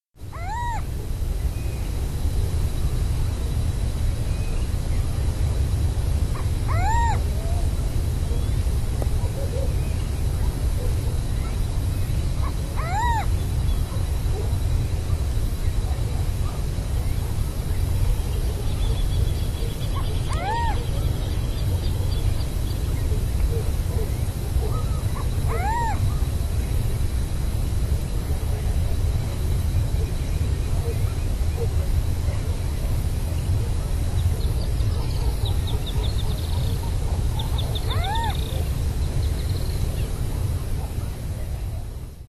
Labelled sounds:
Burrowing Owl (Athene cunicularia)
- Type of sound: call
- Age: adult
- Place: Salto, Nueva Hespérides, Uruguay
- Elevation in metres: 40
- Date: 2023-05-25 18:30